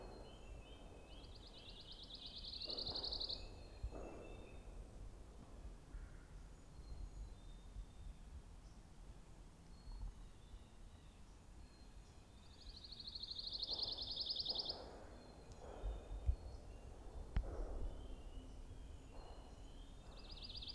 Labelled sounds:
Pine Warbler (Setophaga pinus)
- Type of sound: song
- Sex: male
- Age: adult
- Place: BARC--airport (sanctioned groups only), United States
- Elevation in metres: 40
- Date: 2024-03-03 11:51
- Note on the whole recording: Three birds were singing from the tops of the conifers by the ponds. They likely flew in the night before. Two birds are singing in this recording